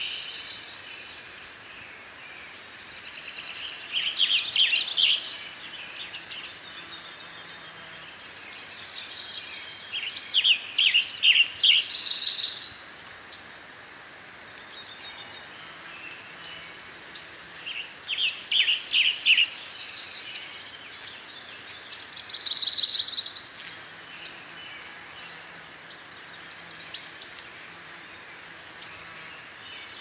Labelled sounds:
Chipping Sparrow (Spizella passerina)
- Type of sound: song